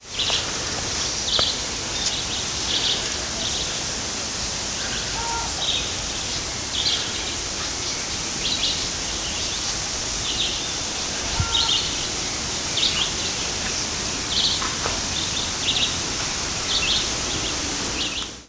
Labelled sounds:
Red-eyed Vireo (Vireo olivaceus)
- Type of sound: song
- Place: Serra do Lopo, Extrema, Minas Gerais State, Brazil
- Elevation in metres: 1600
- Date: 2012-12-17 09:00